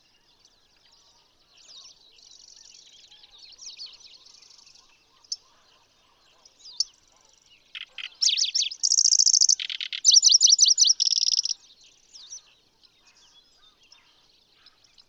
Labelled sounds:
Pallas's Grasshopper Warbler (Helopsaltes certhiola)
- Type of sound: song